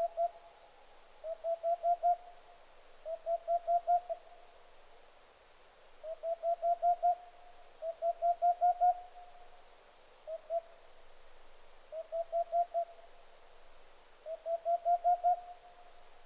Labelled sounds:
Boreal Owl (Aegolius funereus)
- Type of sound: song